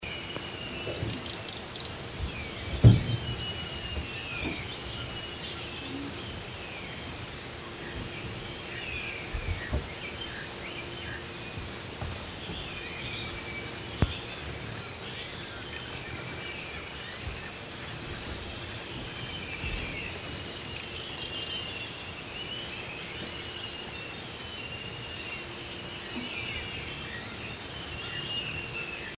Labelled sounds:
Speckled Hummingbird (Adelomyia melanogenys)
- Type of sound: flight call
- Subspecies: maculata
- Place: Pichincha: Tandayapa ridge 3 km SSW Tandayapa, Ecuador
- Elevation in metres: 2250
- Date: 2002-08-29 9:20